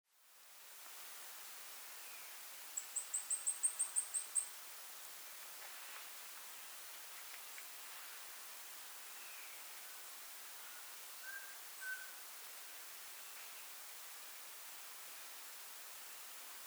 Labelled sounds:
Green-and-black Fruiteater (Pipreola riefferii)
- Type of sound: call, song
- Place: Reserva Rio Blanco, Aguas de Manizales, Manizales, Colombia
- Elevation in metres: 2200
- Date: 2017-02-04 08:16